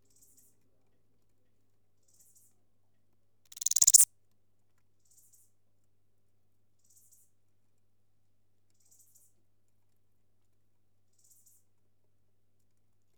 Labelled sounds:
Zapatero's Saddle Bush-cricket (Albarracinia zapaterii)
- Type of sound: calling song